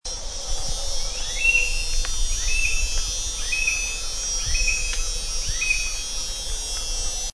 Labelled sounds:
Brigida's Woodcreeper (Hylexetastes brigidai)
- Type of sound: song
- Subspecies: brigidai
- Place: Tucuruí dam, left margin of the lake, state of Pará, Brazil
- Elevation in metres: 70
- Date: 2007-04-17 07:00